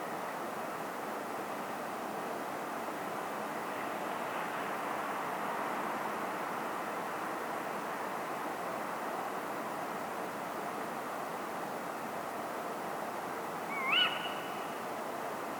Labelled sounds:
Tawny Owl (Strix aluco)
- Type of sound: call